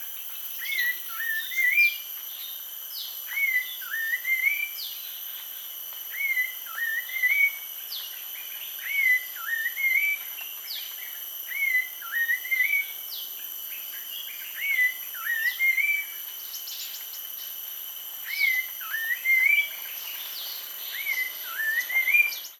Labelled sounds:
Abbott's Babbler (Malacocincla abbotti)
- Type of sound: song